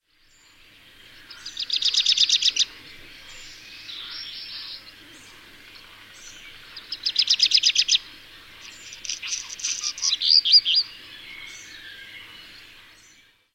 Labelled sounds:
Black Redstart (Phoenicurus ochruros)
- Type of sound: song
- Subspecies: gibraltariensis
- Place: Gmina Białowieża (near Budy), hajnowski, podlaskie, Poland
- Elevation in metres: 160
- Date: 2011-05-22 04:00